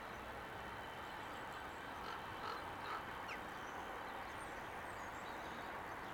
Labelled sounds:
Northern Raven (Corvus corax)
- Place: Great Britain (near Highbridge), Somerset, England, United Kingdom
- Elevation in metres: 10
- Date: 2021-03-17 06:30
- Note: Unfiltered recording in a built-up area